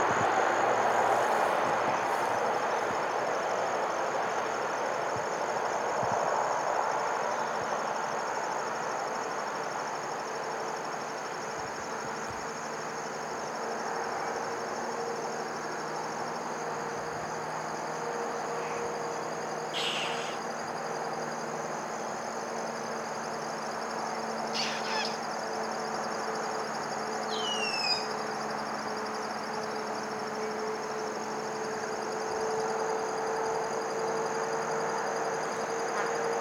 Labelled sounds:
Black-and-crimson Oriole (Oriolus cruentus)
- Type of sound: call